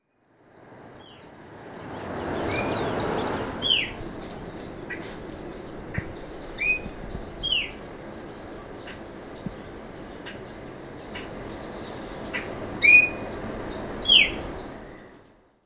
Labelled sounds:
Chopi Blackbird (Gnorimopsar chopi)
- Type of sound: call
- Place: Guarau, Peruibe, Sao Paulo, Brazil
- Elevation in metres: 145
- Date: 2021-09-19 11:19
- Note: Unfiltered natural calls from one bird